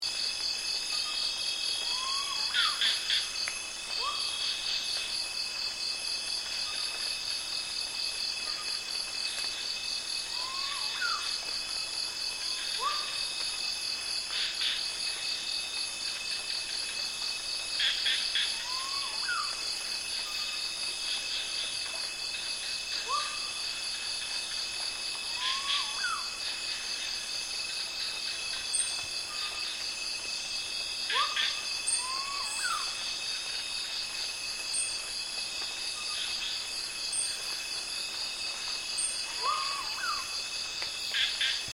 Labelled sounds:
Gould's Frogmouth (Batrachostomus stellatus)
- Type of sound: song
- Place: Pahang; Deerland, Malaysia
- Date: 2009-10-14